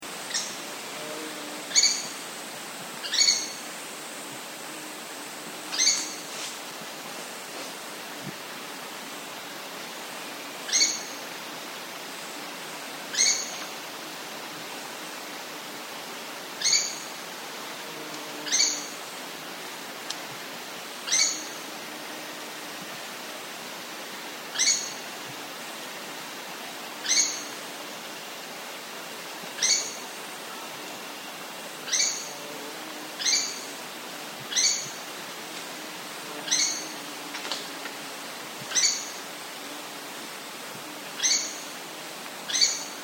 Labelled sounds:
White-bellied Tody-Tyrant (Hemitriccus griseipectus)
- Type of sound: call
- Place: Hotel El Puente, Villa Tunari, Cochabamba, Bolivia
- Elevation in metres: 350
- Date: 1996-09-18 8:03